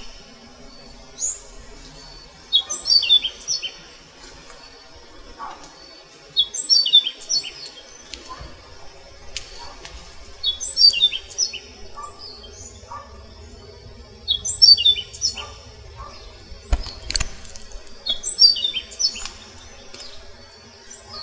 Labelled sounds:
Orange-billed Nightingale-Thrush (Catharus aurantiirostris)
- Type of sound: call